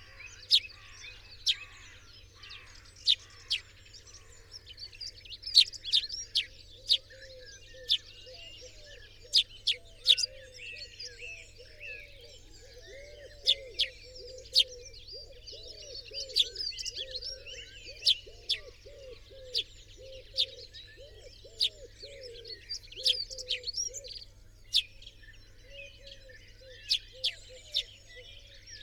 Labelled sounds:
Eurasian Tree Sparrow (Passer montanus)
- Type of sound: call